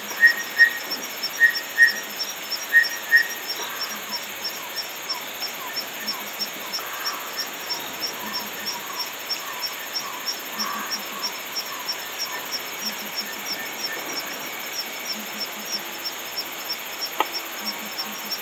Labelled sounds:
African Barred Owlet (Glaucidium capense)